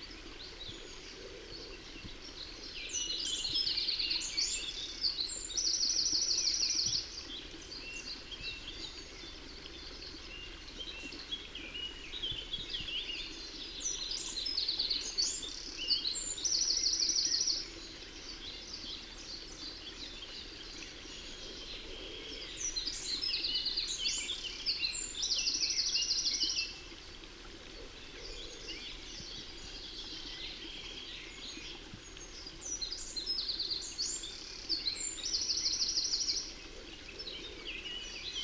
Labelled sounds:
Eurasian Wren (Troglodytes troglodytes)
- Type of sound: song